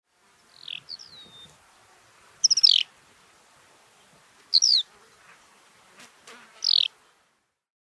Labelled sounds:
Eurasian Skylark (Alauda arvensis)
- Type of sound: call
- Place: Dong Lingshan (东灵山), Beijing, China
- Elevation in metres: 2100
- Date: 2020-07-04 12:00